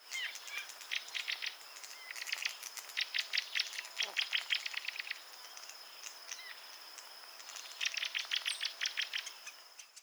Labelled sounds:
Grey-backed Camaroptera (Camaroptera brevicaudata)
- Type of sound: song
- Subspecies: aschani
- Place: Swara Plains Conservancy, Lukenya, Machakos County, Kenya
- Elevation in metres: 1600
- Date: 2020-02-01 11:30
- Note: Two birds excitedly calling/singing, numerous clicks (with bill or wing?). Same as XC524189